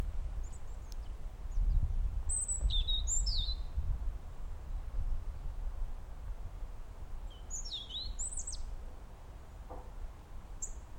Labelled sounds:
European Robin (Erithacus rubecula)
- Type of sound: call, song
- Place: La Litera (near Castillonroy), Huesca, Aragón, Spain
- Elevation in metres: 420
- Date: 2016-10-29 12:00